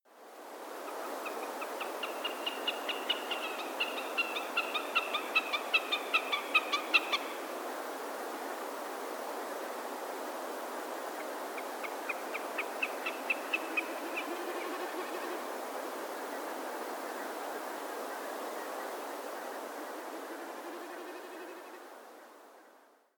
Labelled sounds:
Common Snipe (Gallinago gallinago)
- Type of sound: display, song
- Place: Ruotila, Kouvola, Kymenlaakso, Finland
- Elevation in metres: 40
- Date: 2017-05-12 23:00